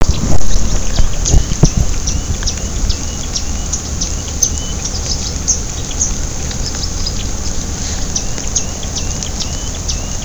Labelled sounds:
Marsh Warbler (Acrocephalus palustris)
- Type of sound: song
- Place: Rhein-Kreis Neuss (near Neuss), Düsseldorf, North Rhine-Westphalia, Germany
- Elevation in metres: 40
- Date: 2022-06-05 17:00
- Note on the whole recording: Two were singing in bushlike willows from approx. 2m heigth (10m distance between birds), other vegetation is reed, stinging nettle and willow trees, along a river, it was raining